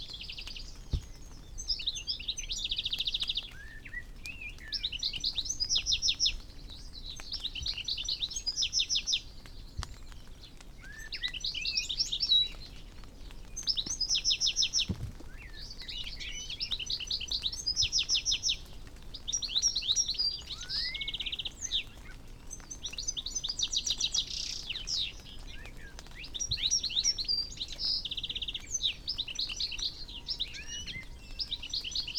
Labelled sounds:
European Goldfinch (Carduelis carduelis)
- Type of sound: call, flight call, song
- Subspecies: carduelis
- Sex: male
- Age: adult
- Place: Ryedale District, (near Helperthorpe), North Yorkshire, England, United Kingdom
- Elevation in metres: 80
- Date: 2020-06-14 06:07
- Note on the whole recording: Goldfinch song ... xlr SASS to Zoom H5 ... not filtered ... background noise ... taken from extended recording ... foggy morning moisture dripping from trees